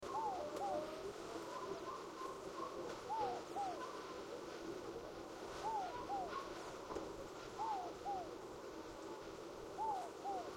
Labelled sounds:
Inca Dove (Columbina inca)
- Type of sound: song
- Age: adult
- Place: Localidad Facultad de Estudios Superiores Zaragoza Campo II, Mexico
- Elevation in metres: 2200
- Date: 2021-10-15 09:30